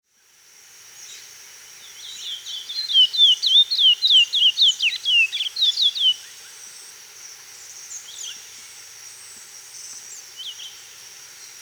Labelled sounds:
Chestnut-bellied Seed Finch (Sporophila angolensis)
- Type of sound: song
- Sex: male
- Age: adult
- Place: Uruçuca, Uruçuca, Bahia, Brazil
- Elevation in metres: 150
- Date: 2021-01-23 06:30